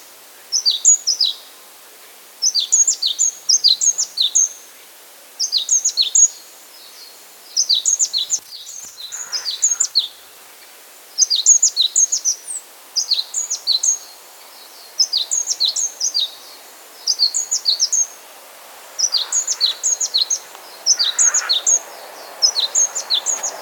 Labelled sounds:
African Blue Tit (Cyanistes teneriffae)
- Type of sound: call